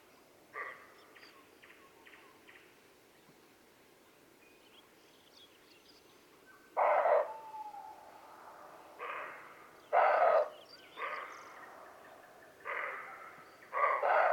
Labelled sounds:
Tawny Owl (Strix aluco)